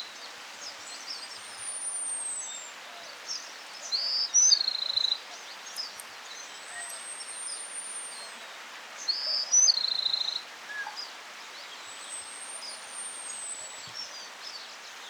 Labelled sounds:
Costa's Hummingbird (Calypte costae)
- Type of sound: song
- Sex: male
- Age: adult
- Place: Sabino Canyon, United States
- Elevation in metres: 850
- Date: 1994-05-02 08:30
- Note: 2 Sennheiser directional mics & base roll-off. Bewick's Wren call was loud in the recording